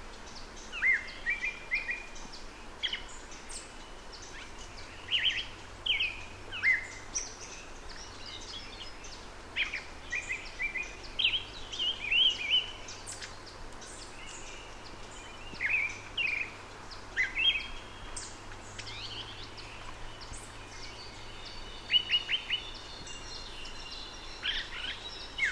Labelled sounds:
Black Thrush (Turdus infuscatus)
- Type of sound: song